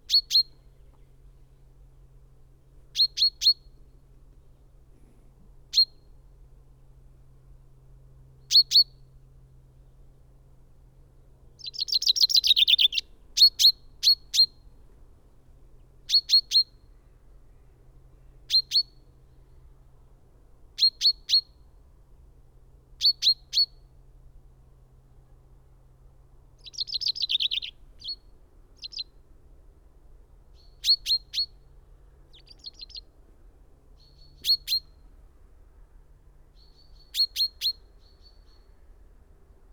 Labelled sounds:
Common Chaffinch (Fringilla coelebs)